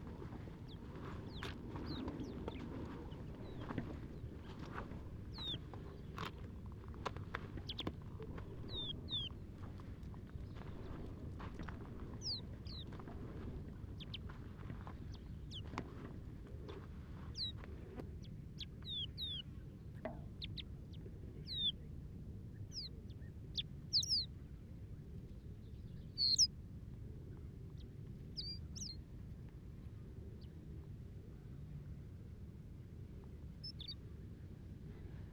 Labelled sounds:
Temminck's Lark (Eremophila bilopha)
- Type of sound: call
- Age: adult
- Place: Dubai, United Arab Emirates
- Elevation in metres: 80
- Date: 2022-10-29 08:30